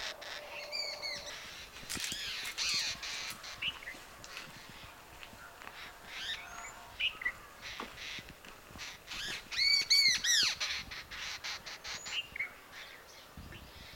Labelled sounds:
Jungle Babbler (Argya striata)